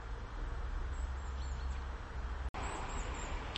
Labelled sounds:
Eurasian Nuthatch (Sitta europaea)
- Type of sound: call
- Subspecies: caesia
- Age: adult
- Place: Gmina Kęty (near Kęty), Powiat oświęcimski, Małopolskie, Poland
- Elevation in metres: 280
- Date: 2021-12-14 8:30
- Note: garden with old trees